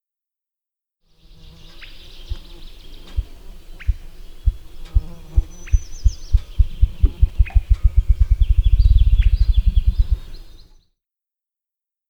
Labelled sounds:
Ruffed Grouse (Bonasa umbellus)
- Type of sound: drumming
- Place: Fraser-Fort George F (near Willow River), Fraser-Fort George, British Columbia, Canada
- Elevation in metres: 700
- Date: 2018-05-20 11:00